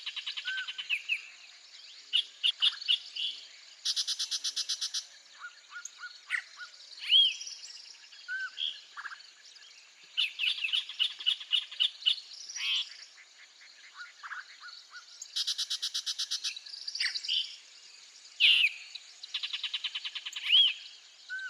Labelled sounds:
Yellow-breasted Chat (Icteria virens)
- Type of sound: song